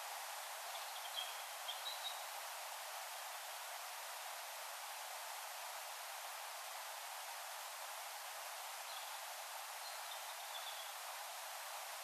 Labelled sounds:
Song Thrush (Turdus philomelos)
- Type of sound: song